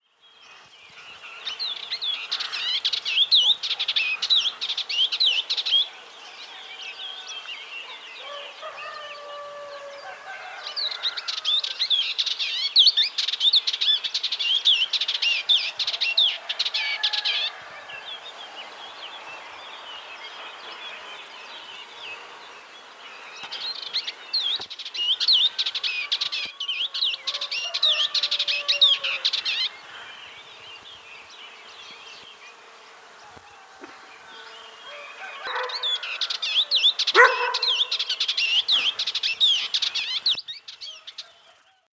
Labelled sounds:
Sardinian Warbler (Curruca melanocephala)
- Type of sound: song
- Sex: male
- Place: Teno (near Los Silos), Santa Cruz de Tenerife, Canarias, Spain
- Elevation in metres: 550
- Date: 2017-04-12 07:58